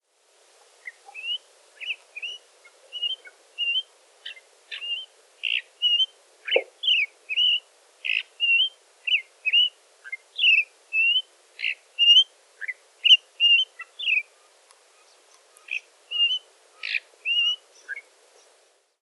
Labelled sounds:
Ant-eating Chat (Myrmecocichla formicivora)
- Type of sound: song
- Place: Glen Agriculture College, Theunissen, Lejweleputswa, Free State, South Africa
- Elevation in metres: 1300
- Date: 2018-07-04 15:30